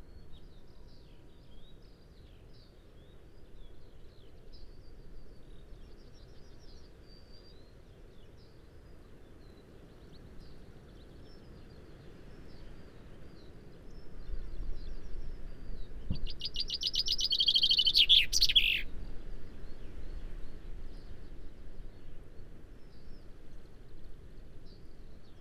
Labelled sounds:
Common Chaffinch (Fringilla coelebs)